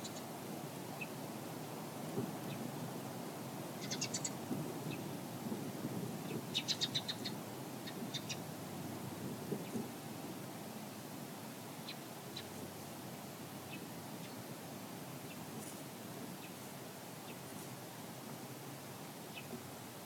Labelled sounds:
Eurasian Tree Sparrow (Passer montanus)
- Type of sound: call